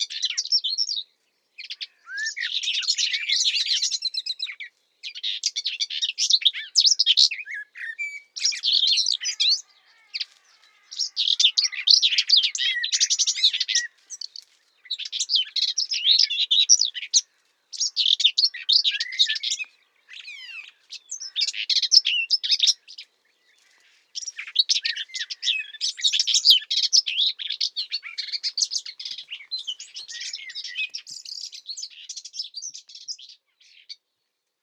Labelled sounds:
Common Whitethroat (Curruca communis)